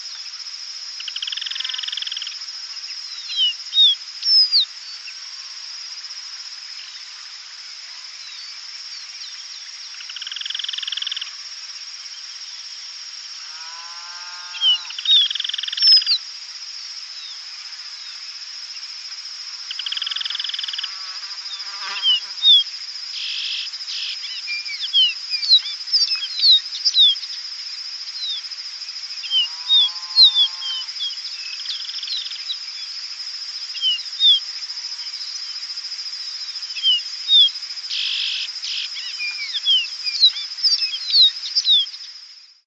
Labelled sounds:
Rufous-rumped Seedeater (Sporophila hypochroma)
- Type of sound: song